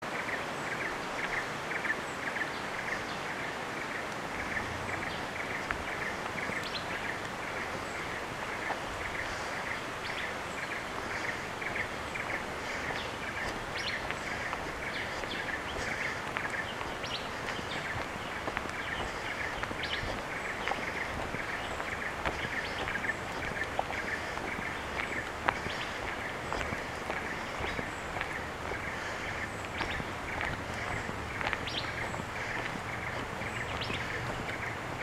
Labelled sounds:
Blue-eared Barbet (Psilopogon duvaucelii)
- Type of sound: song
- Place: Tambon Khao Chao, Amphoe Pran Buri, Chang Wat Prachuap Khiri Khan, Thailand
- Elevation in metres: 200
- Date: 2016-01-27 09:00